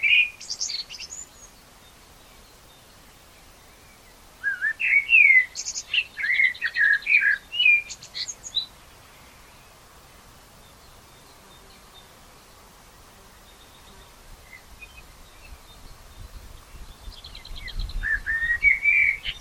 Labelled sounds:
Common Blackbird (Turdus merula)
- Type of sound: song